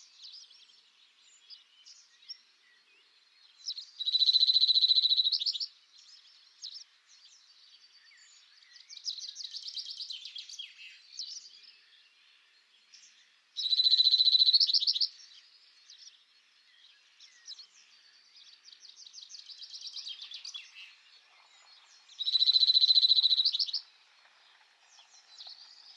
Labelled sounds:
Cirl Bunting (Emberiza cirlus)
- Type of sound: song